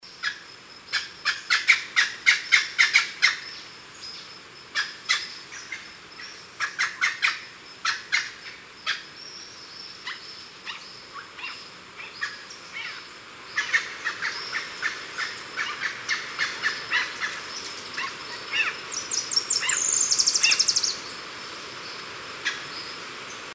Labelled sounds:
Russet-backed Oropendola (Psarocolius angustifrons)
- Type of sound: call, flight call, calls, flight calls
- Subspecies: angustifrons
- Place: PM Ecuador Napo: Cascada San Rafael ('Coca Falls')
- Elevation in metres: 1400
- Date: 1993-10-09